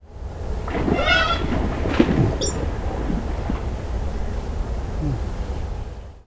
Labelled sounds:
Plumbeous Rail (Pardirallus sanguinolentus)
- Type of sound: alarm call
- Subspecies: landbecki
- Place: Tranque La Cadellada, Batuco, Región Metropolitana, Chile
- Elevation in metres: 500
- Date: 2017-07-16 19:00